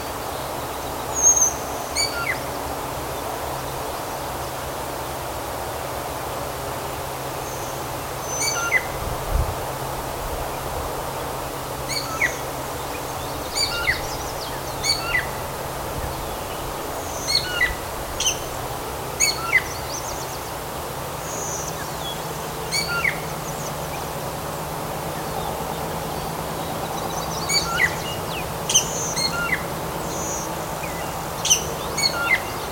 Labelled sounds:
Grey Catbird (Dumetella carolinensis)
- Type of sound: song